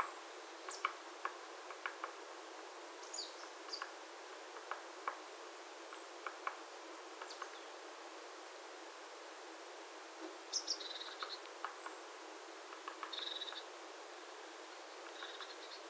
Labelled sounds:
Marsh Tit (Poecile palustris)
- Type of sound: call